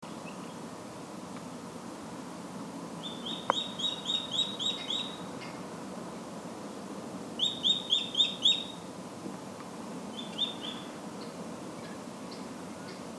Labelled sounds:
Gabar Goshawk (Micronisus gabar)
- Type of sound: call
- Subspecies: gabar
- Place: Benfontijn Gamereserve, Lejweleputswa, Free State, South Africa
- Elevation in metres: 1200
- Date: 2013-01-14